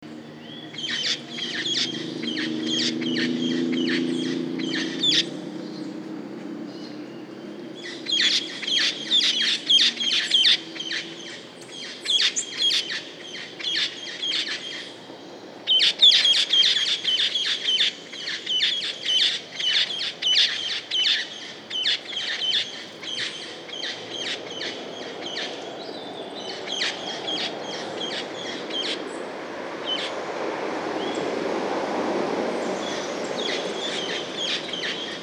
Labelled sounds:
Red-billed Parrot (Pionus sordidus)
- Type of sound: call
- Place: Henri Pittier National Park, Mario Briceno Iragorry, Aragua, Venezuela
- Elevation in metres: 1200
- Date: 2009-02-11 08:30